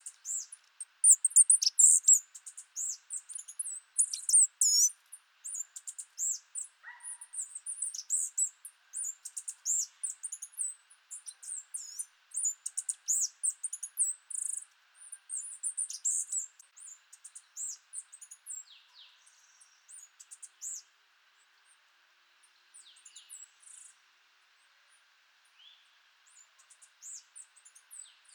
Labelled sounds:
Green-striped Brushfinch (Arremon virenticeps)
- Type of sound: song
- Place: Magdalena Contreras (near Ciudad de México), Ciudad de México, Mexico
- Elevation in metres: 2600
- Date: 2023-02-06 10:30
- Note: remove low frequence noise, normalize at -10db